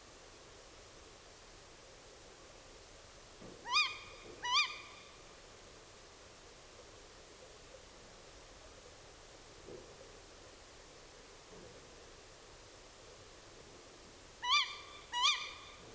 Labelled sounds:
Tawny Owl (Strix aluco)
- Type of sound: duet